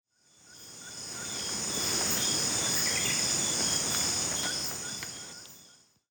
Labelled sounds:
Buff-collared Nightjar (Antrostomus ridgwayi)
- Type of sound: song
- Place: La Cruecita, Oaxaca, Mexico
- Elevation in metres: 70
- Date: 2022-11-27 6:03